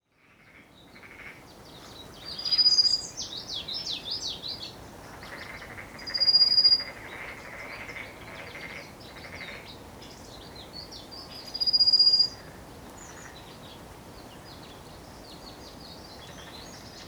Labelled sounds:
Rufous-faced Warbler (Abroscopus albogularis)
- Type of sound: song
- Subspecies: fulvifacies
- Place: Fengxian Wetlands, Shanghai, China
- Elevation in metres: 0
- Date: 2023-04-08 09:05